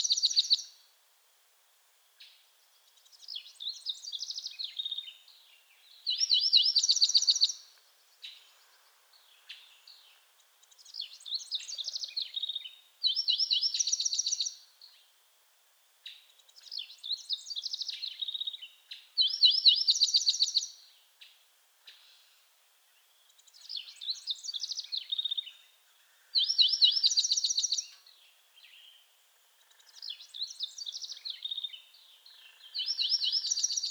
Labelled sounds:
Yellow-eyed Junco (Junco phaeonotus)
- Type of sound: song